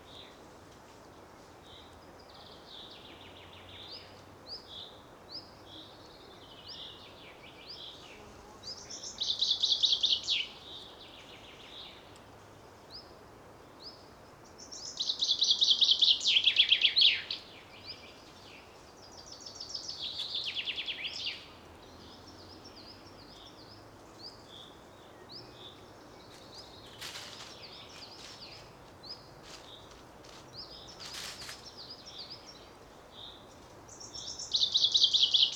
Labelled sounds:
Common Chaffinch (Fringilla coelebs)
- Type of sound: song